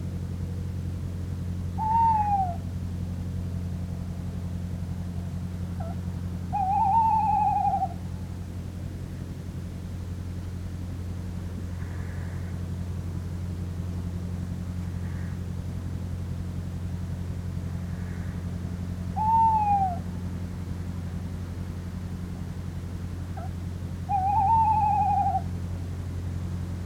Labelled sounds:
Tawny Owl (Strix aluco)
- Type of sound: song